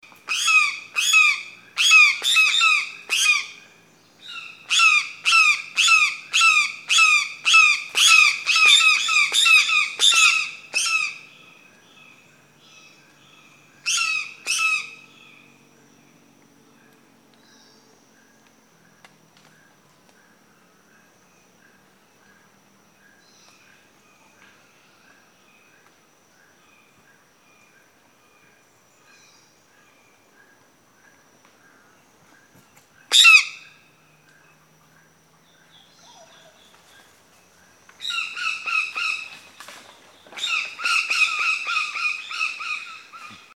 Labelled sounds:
Brown Jay (Psilorhinus morio)
- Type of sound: call
- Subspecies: morio
- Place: Rancho Naturalista, Cartago, Costa Rica
- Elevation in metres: 950
- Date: 2019-02-17